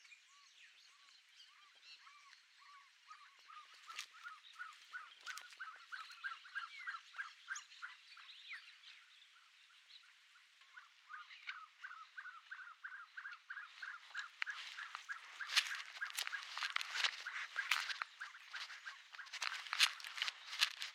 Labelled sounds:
Russet-throated Puffbird (Hypnelus ruficollis)
- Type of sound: song
- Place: San Bernardo Del Viento, Córdoba, Colombia
- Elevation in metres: 3
- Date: 2016-05-07 12:30